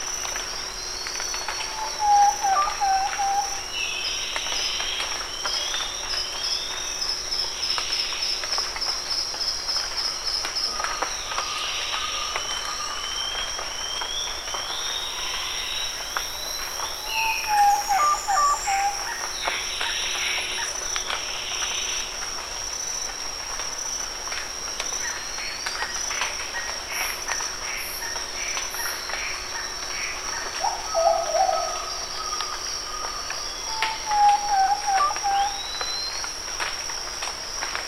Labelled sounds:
Thrush-like Antpitta (Myrmothera campanisona)
- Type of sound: song
- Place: Gareno Lodge, Napo, Ecuador
- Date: 2006-02-17 08:00
- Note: ID certainty 100%. (Archiv. tape 192 side B track 21 seq. A)